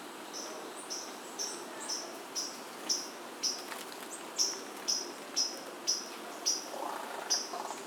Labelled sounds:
Northern Waterthrush (Parkesia noveboracensis)
- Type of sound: call
- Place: Canopy Tower, Panama
- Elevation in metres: 220
- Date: 2022-11-29 08:00